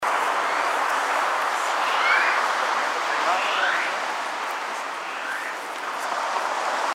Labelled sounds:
Southern Brown Kiwi (Apteryx australis)
- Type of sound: call
- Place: Rakiura National Park (near Stewart Island), Southland, New Zealand
- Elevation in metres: 0
- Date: 2014-11-22 20:00
- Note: Natural vocalizations from an unseen pair over the sound of breakers on beach. Shortly thereafter, two different birds were observed foraging on the beach, but probably these were not those that had vocalized. Poor quality